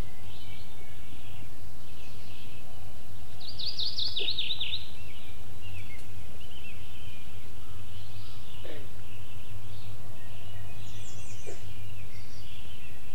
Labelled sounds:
Mourning Warbler (Geothlypis philadelphia)
- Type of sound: song